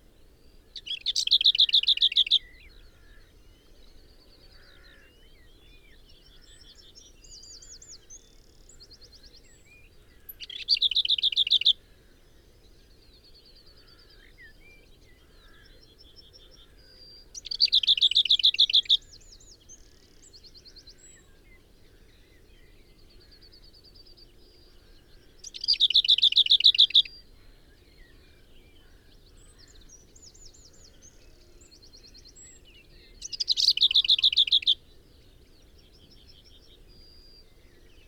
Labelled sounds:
Lesser Whitethroat (Curruca curruca)
- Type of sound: song